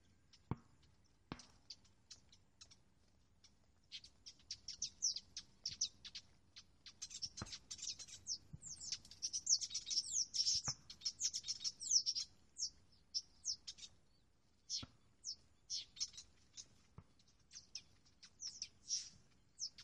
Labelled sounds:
Black-headed Weaver (Ploceus melanocephalus)